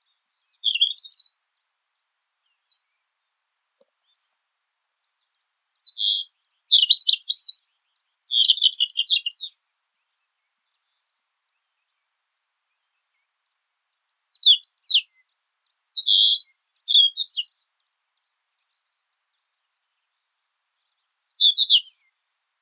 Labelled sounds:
European Robin (Erithacus rubecula)
- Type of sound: song